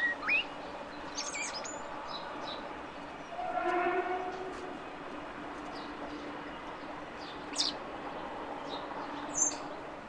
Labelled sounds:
Common Blackbird (Turdus merula)
- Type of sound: subsong